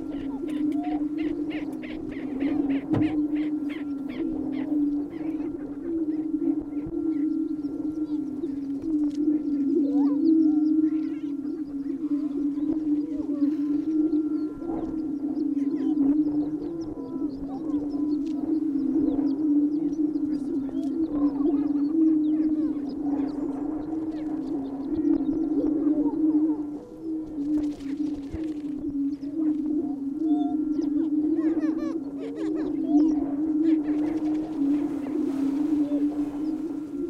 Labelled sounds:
Greater Prairie Chicken (Tympanuchus cupido)